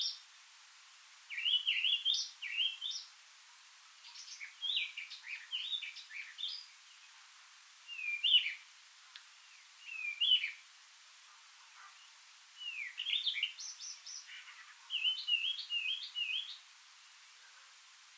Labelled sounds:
Cape Robin-Chat (Cossypha caffra)
- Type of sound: song